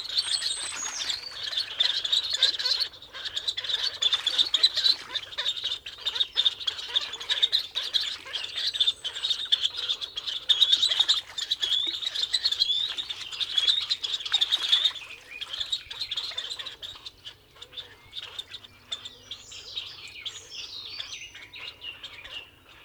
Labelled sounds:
Black-necked Grebe (Podiceps nigricollis)
- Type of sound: call
- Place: Northumberland, England, United Kingdom
- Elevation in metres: 190
- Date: 1995-05-21 06:30
- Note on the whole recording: group display activity, small colony